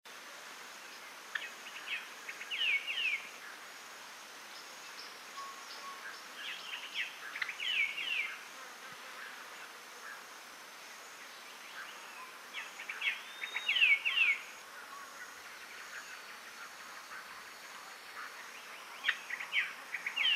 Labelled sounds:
Blue-grey Saltator (Saltator coerulescens)
- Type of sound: song
- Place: Rio Pixaim, Poconé, Mato Grosso, Brazil
- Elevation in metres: 120
- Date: 2004-07-10 9:20
- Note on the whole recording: DCB 477-6, natural and after play-back